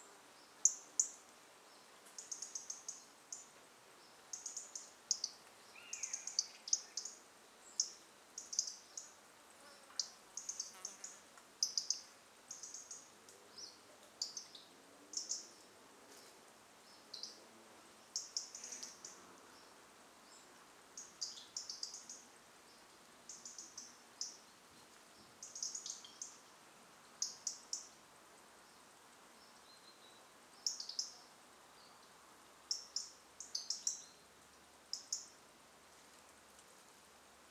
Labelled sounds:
European Robin (Erithacus rubecula)
- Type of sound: call